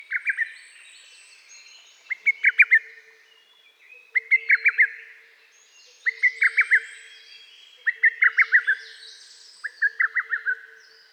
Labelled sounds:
Lesser Cuckoo (Cuculus poliocephalus)
- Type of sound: song
- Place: Zhangjiajie, Hunan, China
- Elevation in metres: 1600
- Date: 2010-06-05 09:00
- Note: Evergreen broadleaf secondary forest with shrub understorey. Normalised, 12dB HP 800Hz